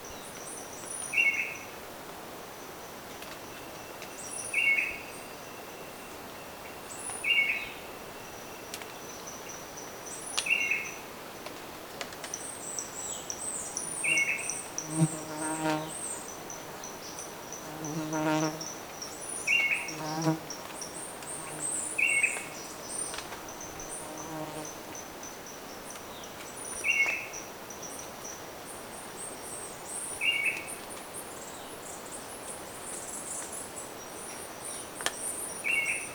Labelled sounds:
Grey-breasted Wood Wren (Henicorhina leucophrys)
- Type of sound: call